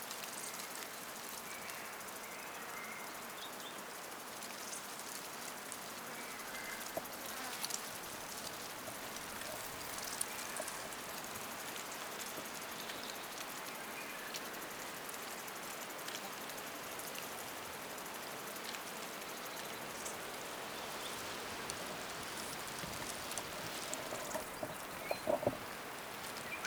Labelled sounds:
Zapatero's Saddle Bush-cricket (Albarracinia zapaterii)
- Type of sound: ? calling song